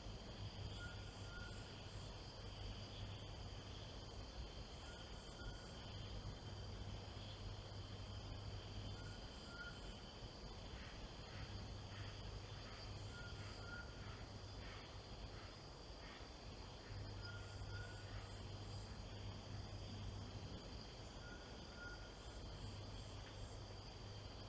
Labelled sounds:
Mountain Scops Owl (Otus spilocephalus)
- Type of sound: call